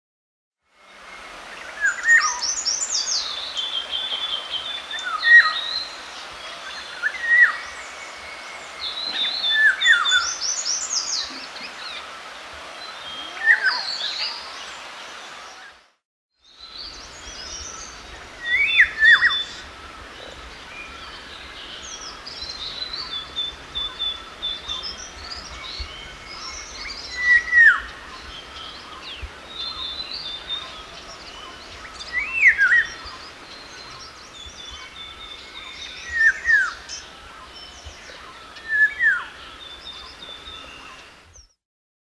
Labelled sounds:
Maroon Oriole (Oriolus traillii)
- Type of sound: song
- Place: near Nimshong, Trongsa, Bhutan
- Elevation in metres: 1100
- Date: 1994-05-13 09:00